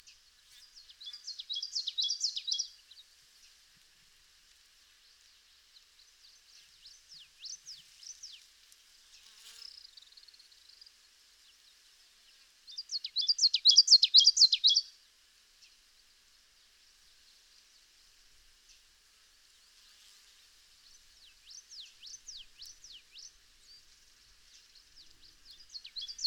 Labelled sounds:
Common Yellowthroat (Geothlypis trichas)
- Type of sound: song
- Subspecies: modesta
- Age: adult
- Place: Topolobampo, Ahome, Sinaloa, Mexico
- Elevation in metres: 0
- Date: 2020-07-02 09:00
- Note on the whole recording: wildtronics mono amplifed tascam dr05 in reed habitat with tamaris